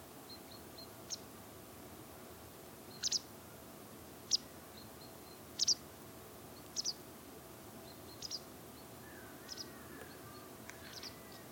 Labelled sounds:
White Wagtail (Motacilla alba)
- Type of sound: flight call
- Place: Kalmthout, Antwerpen, Vlaanderen, Belgium
- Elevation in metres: 20
- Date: 2020-11-05 02:00